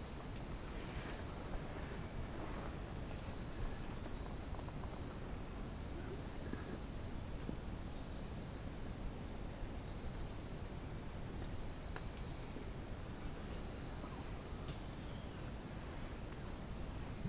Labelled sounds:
Western Parotia (Parotia sefilata)
- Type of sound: call